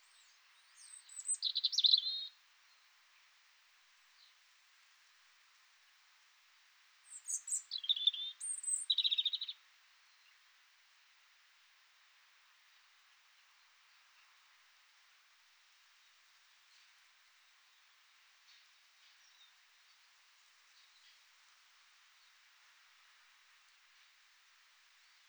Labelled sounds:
European Robin (Erithacus rubecula)